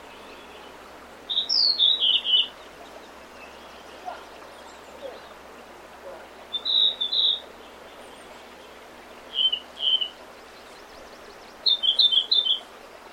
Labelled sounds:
Firethroat (Calliope pectardens)
- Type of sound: song